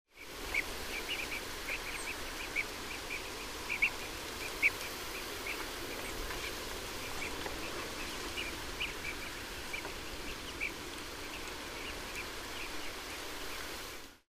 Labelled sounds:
Rosy Bee-eater (Merops malimbicus)
- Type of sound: call
- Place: Shai Hills Resource Reserve, Ghana
- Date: 2022-03-09 16:30
- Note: Windy conditions. A group flying over high